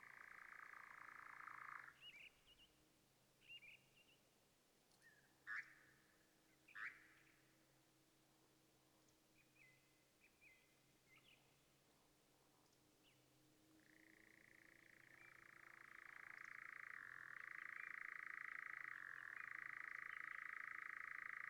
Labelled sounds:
European Nightjar (Caprimulgus europaeus)